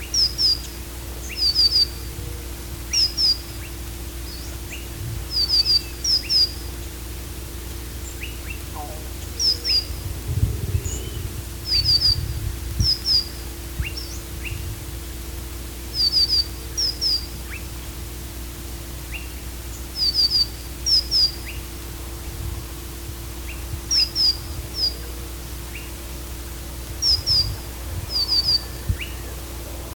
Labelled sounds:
West Mexican Euphonia (Euphonia godmani)
- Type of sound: song